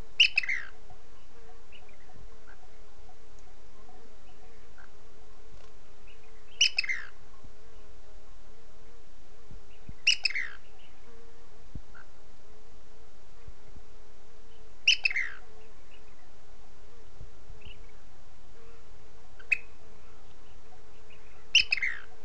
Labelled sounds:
Ash-throated Flycatcher (Myiarchus cinerascens)
- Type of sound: dawn song